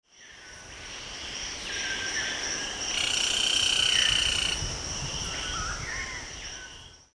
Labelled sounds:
Golden-olive Woodpecker (Colaptes rubiginosus)
- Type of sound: song
- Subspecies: nigriceps
- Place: French Guiana Plateau de Lucifer (Lucifer Dékou-Dékou reserve), French Guiana
- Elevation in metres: 560
- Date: 2006-11-07 06:55